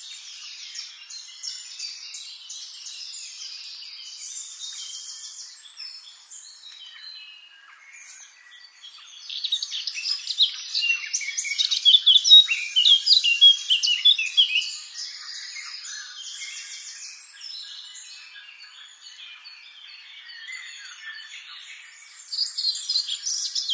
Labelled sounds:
Eurasian Blackcap (Sylvia atricapilla)
- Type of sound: song